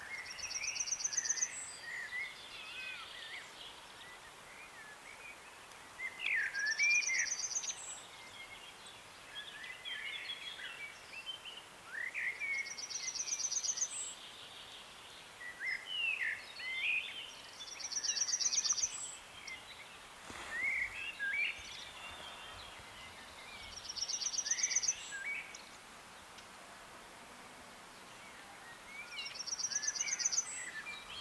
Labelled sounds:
Yellowhammer (Emberiza citrinella)
- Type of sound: song
- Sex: male
- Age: adult
- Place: Rodersdorf, Dorneck District, Solothurn, Switzerland
- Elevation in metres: 360
- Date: 2024-04-09 16:13